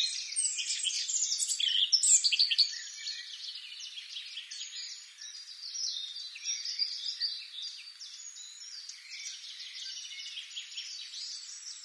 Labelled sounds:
Common Redstart (Phoenicurus phoenicurus)